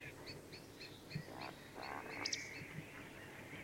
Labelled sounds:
Eurasian Woodcock (Scolopax rusticola)
- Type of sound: flight call
- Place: Gotland, Gotlands län, Sweden
- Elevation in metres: 50
- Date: 2015-04-06 20:30